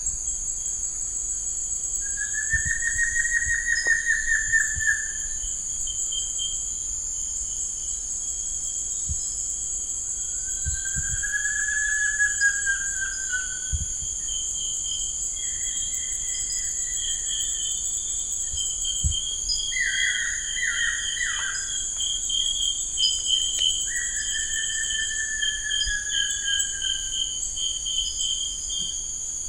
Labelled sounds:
Buff-throated Woodcreeper (Xiphorhynchus guttatus)
- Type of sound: song
- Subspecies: guttatoides
- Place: Novo Airão, Novo Airão, Amazonas, Brazil
- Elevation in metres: 30
- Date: 2016-05-14 18:00